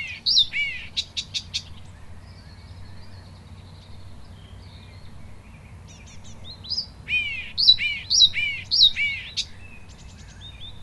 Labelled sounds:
Blyth's Reed Warbler (Acrocephalus dumetorum)
- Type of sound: song